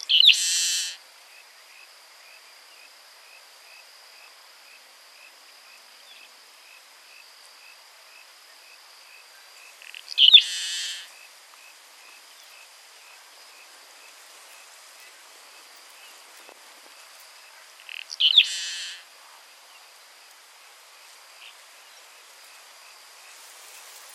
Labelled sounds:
Seaside Sparrow (Ammospiza maritima)
- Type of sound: song